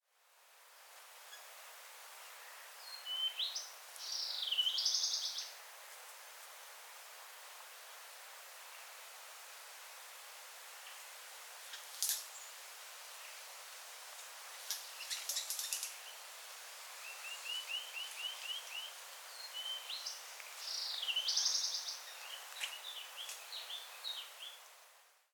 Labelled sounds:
Yellow-breasted Boatbill (Machaerirhynchus flaviventer)
- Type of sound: song
- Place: Iron Range NP, Queensland, Australia
- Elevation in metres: 40
- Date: 2013-07-22 16:00
- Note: Probably the same bird as XC158309. In a mixed feeding flock with e.g. honeyeaters. Habitat: tropical rainforest. Recording was modified slightly: high pass filtering (< 1000 Hz), noise removal, amplifying. Background: Fairy Gerygone at 0:23